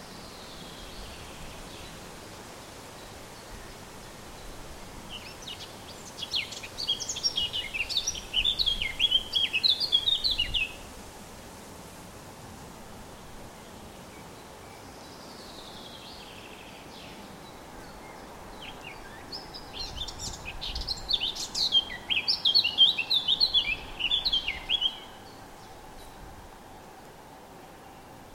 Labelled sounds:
Eurasian Blackcap (Sylvia atricapilla)